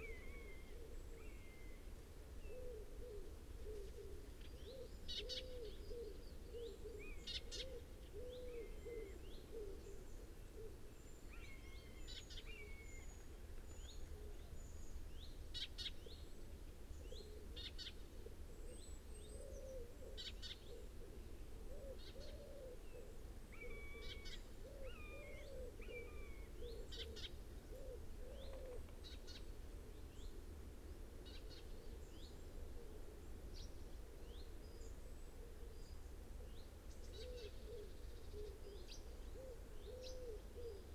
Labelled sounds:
Common Buzzard (Buteo buteo)